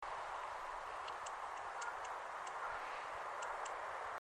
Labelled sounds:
Zitting Cisticola (Cisticola juncidis)
- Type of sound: warning sound
- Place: Estuário do Cávado (near Fão), Esposende, Braga, Portugal
- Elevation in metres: 0
- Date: 2016-01-16 14:38